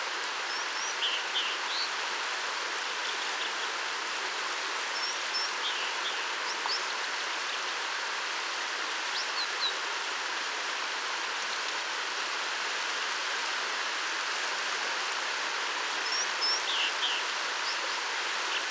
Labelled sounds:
Brown Dipper (Cinclus pallasii)
- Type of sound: song
- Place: Qijiawan River, Taiwan
- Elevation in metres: 1900
- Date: 2020-01-20 16:00
- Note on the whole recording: Singing on a rock around its nest